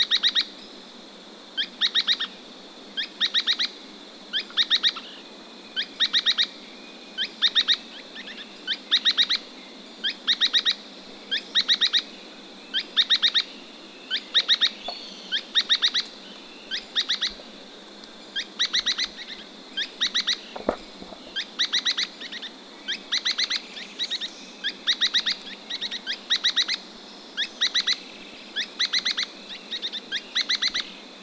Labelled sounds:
Spix's Spinetail (Synallaxis spixi)
- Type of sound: song